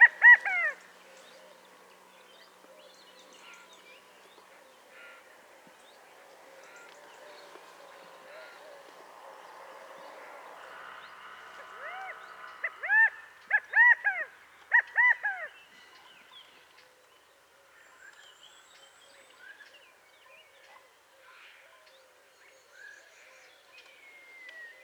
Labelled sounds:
California Quail (Callipepla californica)
- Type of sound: song